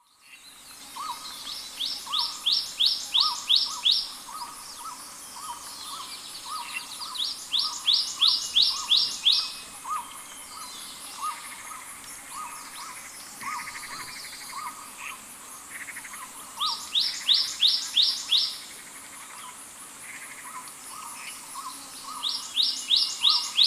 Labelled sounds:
Scarlet Minivet (Pericrocotus speciosus)
- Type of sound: song
- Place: Doi Pha Hom Pok National Park, Fang, Chiang Mai, Thailand
- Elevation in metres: 1700
- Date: 2016-03-03 08:30